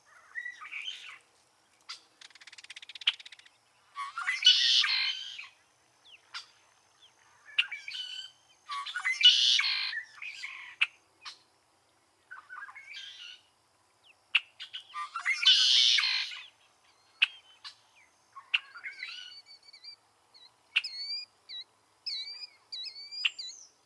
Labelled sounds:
Red-winged Blackbird (Agelaius phoeniceus)